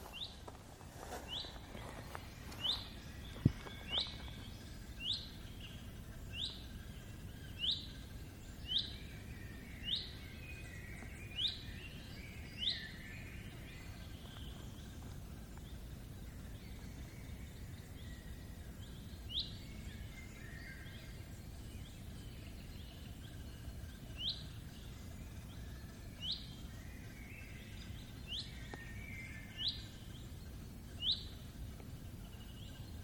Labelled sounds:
Common Chaffinch (Fringilla coelebs)
- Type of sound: call
- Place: Region Hannover (near Uetze), Niedersachsen, Germany
- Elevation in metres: 70
- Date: 2021-05-21 19:31
- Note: Tascam DR-05X – recording not modified. Recorded in dense forest